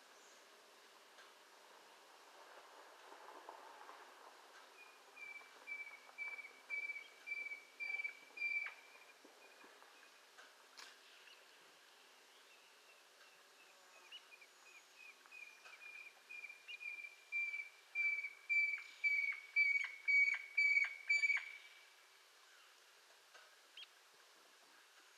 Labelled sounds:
Eared Quetzal (Euptilotis neoxenus)